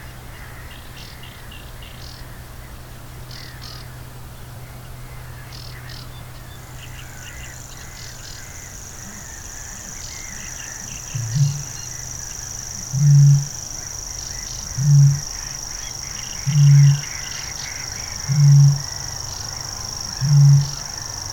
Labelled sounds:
Common Grasshopper Warbler (Locustella naevia)
- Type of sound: song